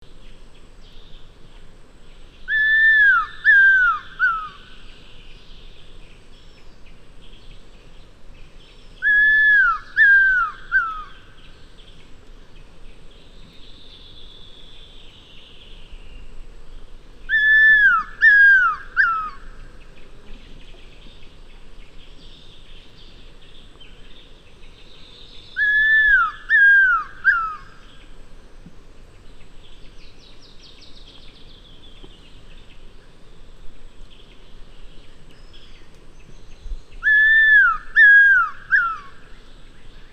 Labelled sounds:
Cuckoo Roller (Leptosomus discolor)
- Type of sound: song
- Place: Moramanga, Toamasina, Madagascar
- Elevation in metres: 950
- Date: 2010-11-20 10:00